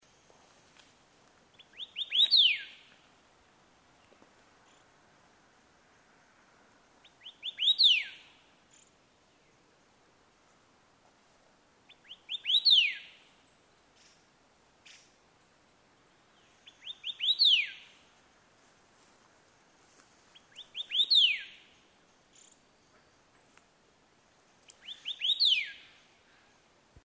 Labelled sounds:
White-eared Sibia (Heterophasia auricularis)
- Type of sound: call, song
- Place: Heping District, Taichung City, Taiwan
- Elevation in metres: 2000
- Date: 2010-12-02 15:47